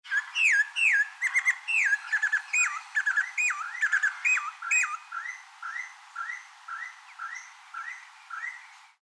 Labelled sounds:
Venezuelan Troupial (Icterus icterus)
- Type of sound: song
- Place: Zapatoca, Santander Department, Colombia
- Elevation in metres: 850
- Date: 2008-04-10 08:30